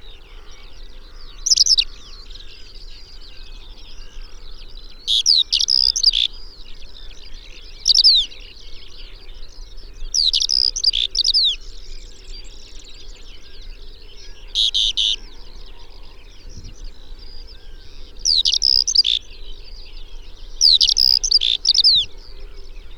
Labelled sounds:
Eurasian Skylark (Alauda arvensis)
- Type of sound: song